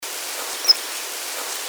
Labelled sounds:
Bengal Florican (Houbaropsis bengalensis)
- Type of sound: flight call
- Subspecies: blandini
- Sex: male
- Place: Prolay, Kouk Thlok Kraom, Cambodia
- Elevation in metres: 20
- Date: 2013-03-13 07:10
- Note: Male flying off from an area of tall grass. Different male to XC156993